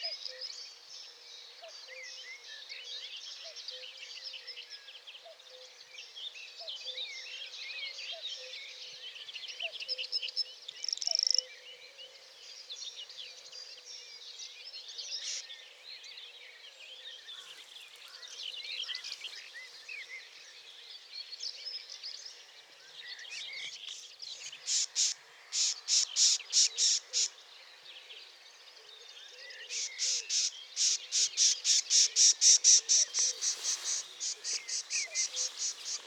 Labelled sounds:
Common Grasshopper Warbler (Locustella naevia)
- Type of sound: alarm call, buzz call
- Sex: male
- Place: Saint-Nom-la-Bretèche, Yvelines, Île-de-France, France
- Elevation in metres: 120
- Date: 2020-05-10 06:30